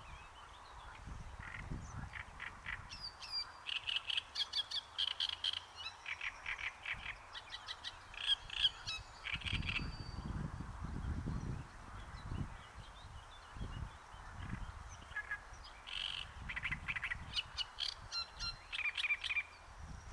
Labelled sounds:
Great Reed Warbler (Acrocephalus arundinaceus)
- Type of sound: song